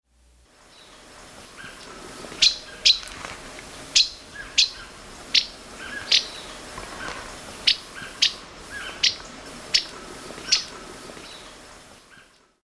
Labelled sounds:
Grey-and-gold Warbler (Myiothlypis fraseri)
- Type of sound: calls
- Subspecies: fraseri
- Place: Loja: Sozoranga area, Ecuador
- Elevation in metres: 1700